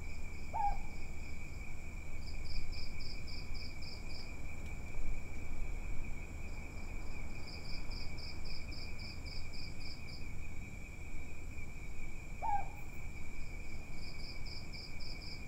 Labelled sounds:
Collared Scops Owl (Otus lettia)
- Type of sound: song